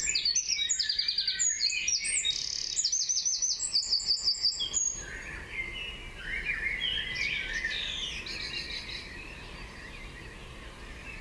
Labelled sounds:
Eurasian Wren (Troglodytes troglodytes)
- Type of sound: song